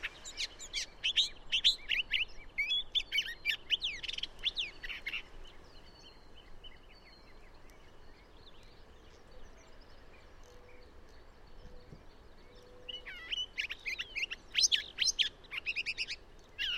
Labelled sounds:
Curve-billed Thrasher (Toxostoma curvirostre)
- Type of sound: song